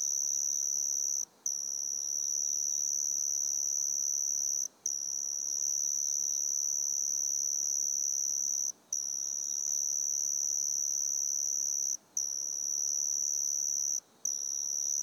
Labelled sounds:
Polionemobius taprobanense
- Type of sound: calling song